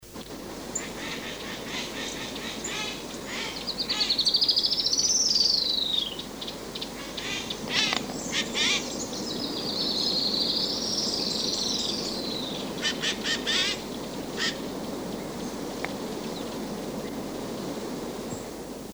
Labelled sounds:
Southern Mountain Cacique (Cacicus chrysonotus)
- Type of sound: call
- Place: La Paz: near Chuspipata, Bolivia
- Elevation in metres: 2800
- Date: 1984-01-16